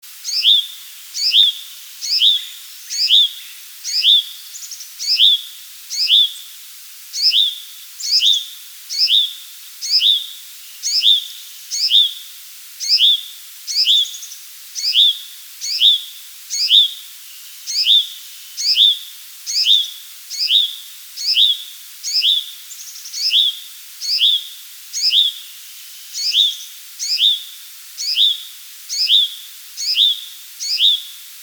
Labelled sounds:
Hutton's Vireo (Vireo huttoni)
- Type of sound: song
- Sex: male
- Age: adult
- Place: Kelley Point Park, North Portland, Multnomah County, Oregon, United States
- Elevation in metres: 10
- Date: 2020-04-07 15:41